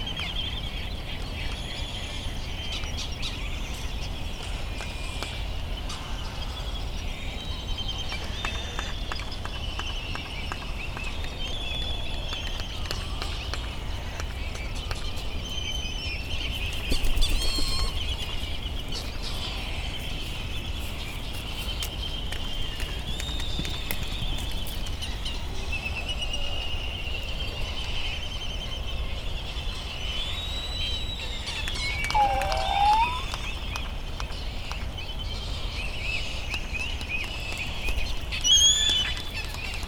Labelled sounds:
Laysan Albatross (Phoebastria immutabilis)